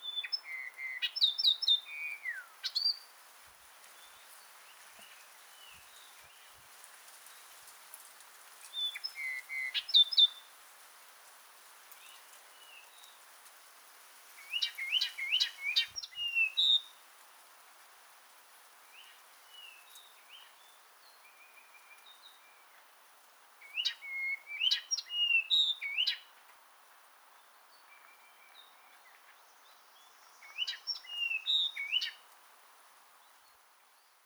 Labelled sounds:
Mountain Yellow Warbler (Iduna similis)
- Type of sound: song
- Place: Kijabe (forest remnant), Kenya
- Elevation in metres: 2600
- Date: 2018-09-09 14:45